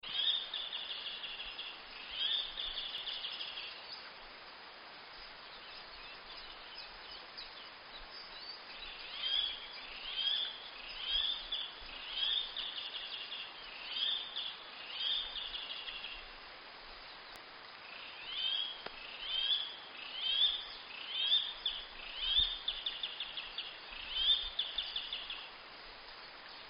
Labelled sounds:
Blackish Rail (Pardirallus nigricans)
- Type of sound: call
- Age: adult
- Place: PN Tatamá, Montezuma trail near Pueblo Rico, Risaralda, Colombia
- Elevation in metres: 1300
- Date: 2020-06-19 14:00